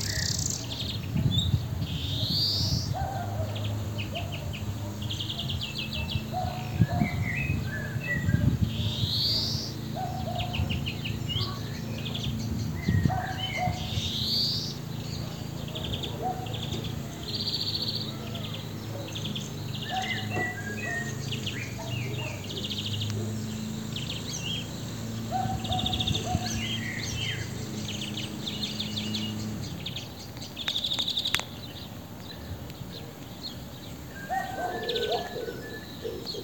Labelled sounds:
European Greenfinch (Chloris chloris)
- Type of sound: song